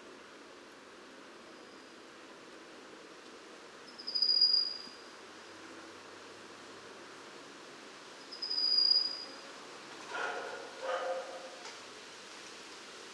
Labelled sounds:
Rufous-faced Warbler (Abroscopus albogularis)
- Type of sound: song